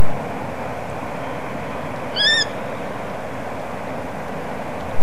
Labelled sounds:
Little Grebe (Tachybaptus ruficollis)
- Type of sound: nocturnal flight call
- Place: Ireland (near Ballyvoge), Cork, County Cork, Ireland
- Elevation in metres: 50
- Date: 2021-08-25 03:00